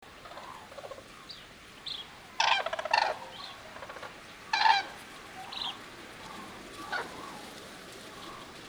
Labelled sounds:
Common Crane (Grus grus)
- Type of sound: flight call
- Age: adult
- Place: Arles, Bouches-du-Rhône, Provence-Alpes-Côte d'Azur, France
- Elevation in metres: 0
- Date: 2020-01-04 08:00